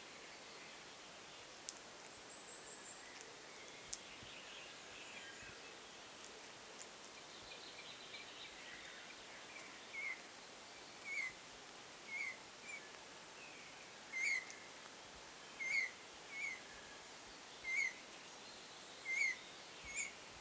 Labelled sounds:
Azores Bullfinch (Pyrrhula murina)
- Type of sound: call